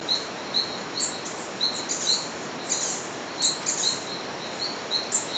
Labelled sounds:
Slaty-capped Flycatcher (Leptopogon superciliaris)
- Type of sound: call
- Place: Santa María, Boyacá, Colombia
- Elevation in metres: 800
- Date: 2016-05-18 06:44